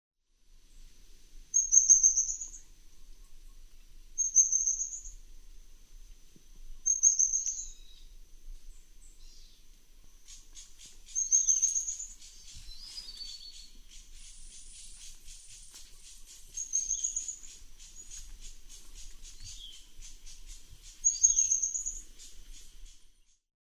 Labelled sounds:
Common Sunbird-Asity (Neodrepanis coruscans)
- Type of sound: song
- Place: Ranomafana National Park, Fianarantsoa, Madagascar
- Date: 2012-10-21 12:00